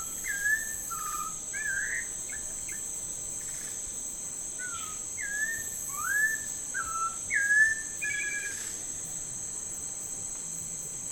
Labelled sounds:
Varzea Thrush (Turdus sanchezorum)
- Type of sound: song